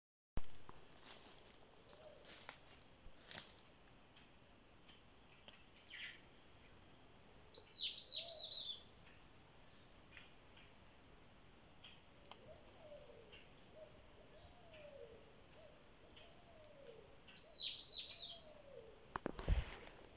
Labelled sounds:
Euler's Flycatcher (Lathrotriccus euleri)
- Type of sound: song
- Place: Arrecifales, Cumaribo, Vichada, Colombia
- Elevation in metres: 120
- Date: 2021-03-09 10:00